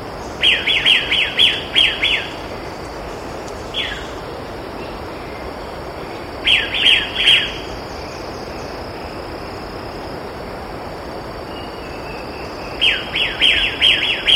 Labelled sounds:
Yungas Manakin (Chiroxiphia boliviana)
- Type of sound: calling at lek